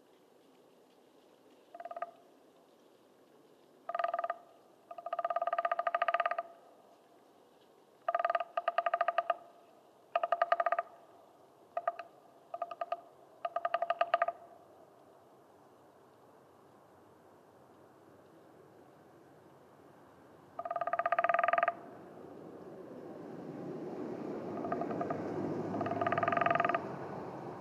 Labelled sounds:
Arizona Woodpecker (Leuconotopicus arizonae)
- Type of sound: drumming